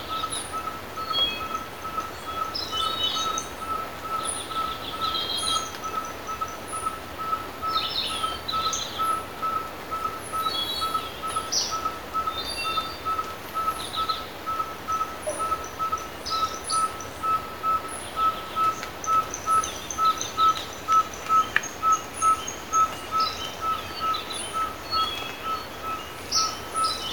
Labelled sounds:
Cloud-forest Pygmy Owl (Glaucidium nubicola)
- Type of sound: song